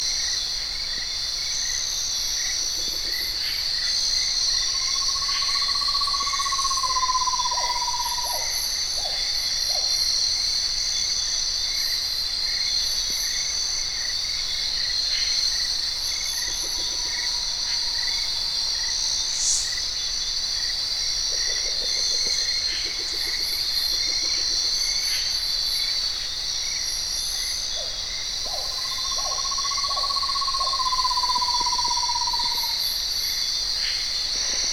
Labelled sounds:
Foothill Screech Owl (Megascops roraimae)
- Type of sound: song
- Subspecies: pallidus
- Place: Rancho Grande area, Aragua, Venezuela
- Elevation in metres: 1200
- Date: 1993-02-06
- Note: ID certainty 100%. (Archiv. tape 3 side B track 3 seq. C)